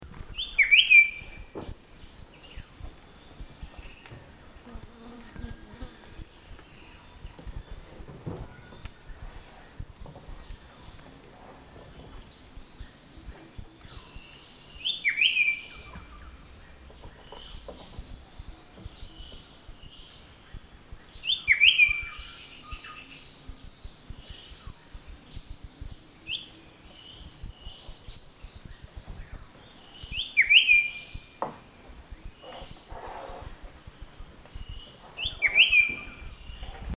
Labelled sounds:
Common Iora (Aegithina tiphia)
- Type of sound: song
- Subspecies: aequanimis
- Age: adult
- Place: Kinabatangan District (near Kinabatangan), Bahagian Sandakan, Sabah, Malaysia
- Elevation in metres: 20
- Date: 2022-05-24 06:00